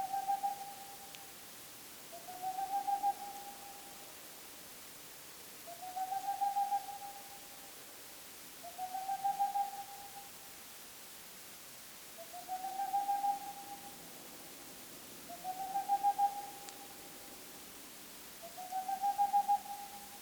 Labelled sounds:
Boreal Owl (Aegolius funereus)